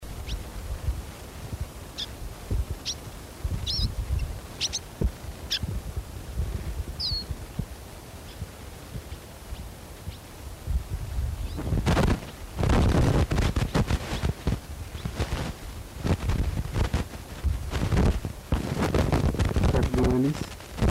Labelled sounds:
Andean Siskin (Spinus spinescens)
- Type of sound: song
- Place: Parque Natural Cocuy, Colombia
- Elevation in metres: 4800
- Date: 2008-01-09 08:00